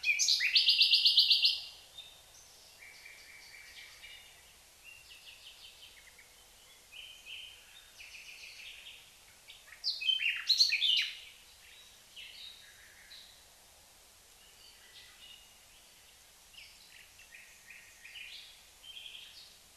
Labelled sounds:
Common Nightingale (Luscinia megarhynchos)
- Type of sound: song